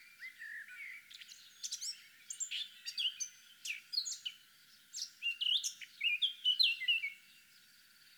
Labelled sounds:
Eurasian Blackcap (Sylvia atricapilla)
- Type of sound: song
- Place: Eaumorte, Genève, Canton of Geneva, Switzerland
- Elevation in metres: 420
- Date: 2013-07-01 09:00
- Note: This Eurasian Blackcap lives in the same hedge as a Melodious Warbler. The Blackcap seems to have borrowed the first few notes of its song from the Melodious Warbler